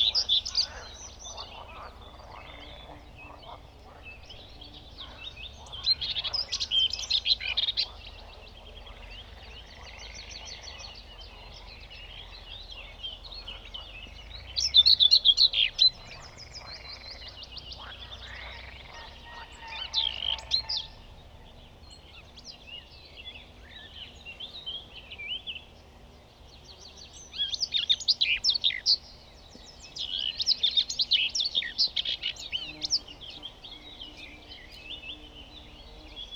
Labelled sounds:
Common Whitethroat (Curruca communis)
- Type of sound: song